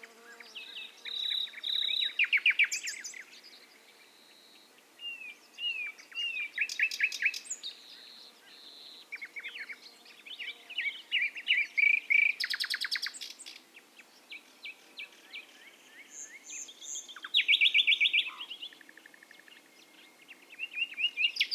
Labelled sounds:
Common Nightingale (Luscinia megarhynchos)
- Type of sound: song